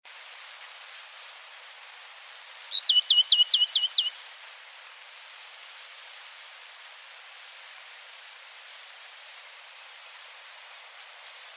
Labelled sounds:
Bachman's Sparrow (Peucaea aestivalis)
- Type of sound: song
- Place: Sandy Hollow WMA, Tangipahoa, Louisiana, United States
- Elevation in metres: 60
- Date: 1996-03-16
- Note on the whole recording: Song in response to playback from a male perched between 0-3m in longleaf pine savanna. At about 3:00, the bird was singing quietly but very close, then increased in volume, throwing in an 'extended song'